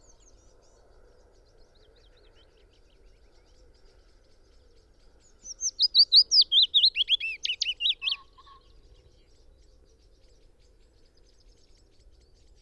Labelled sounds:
Willow Warbler (Phylloscopus trochilus)
- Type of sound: song